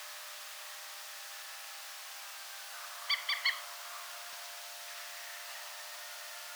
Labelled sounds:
Common Moorhen (Gallinula chloropus)
- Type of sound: nocturnal flight call
- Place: Aljarafe (near Sanlúcar la Mayor), Sevilla, Andalucía, Spain
- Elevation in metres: 140
- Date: 2022-12-22 04:53